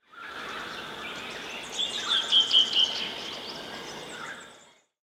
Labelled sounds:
Black-chinned Honeyeater (Melithreptus gularis)
- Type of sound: song
- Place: Coorongooba campground, Wollemi NP, New South Wales, Australia
- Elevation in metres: 280
- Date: 2019-03-04 09:30
- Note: Short song phrase